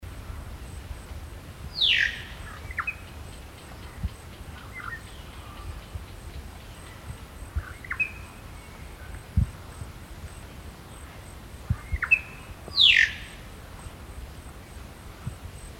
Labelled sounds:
Long-tailed Myna (Mino kreffti)
- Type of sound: call
- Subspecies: kreffti
- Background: Cacomantis?)
- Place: Mt Austen, Guadalcanal, Solomon Islands
- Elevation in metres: 360
- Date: 2006-12-12 06:30
- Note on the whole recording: Tape ref. A 79-84